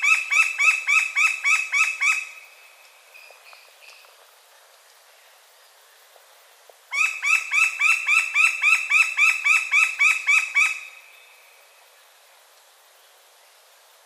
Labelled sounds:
Helmeted Woodpecker (Celeus galeatus)
- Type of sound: call